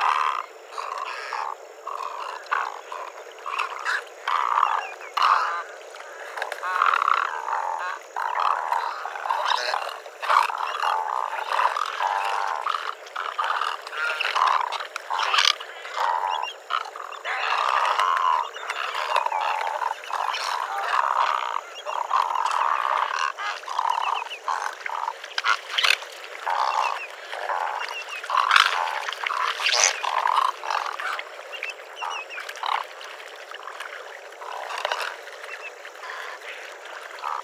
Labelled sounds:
Great Egret (Ardea alba)
- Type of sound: call